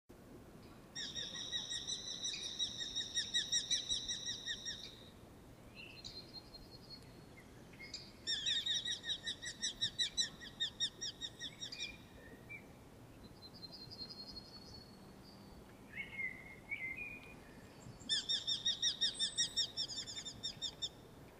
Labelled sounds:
Eurasian Hobby (Falco subbuteo)
- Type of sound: call
- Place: Dahme-Spreewald (near Heidesee), Brandenburg, Germany
- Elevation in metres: 40
- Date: 2018-07-05 05:38